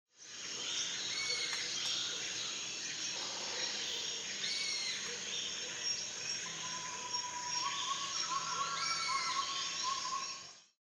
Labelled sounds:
Black-and-yellow Broadbill (Eurylaimus ochromalus)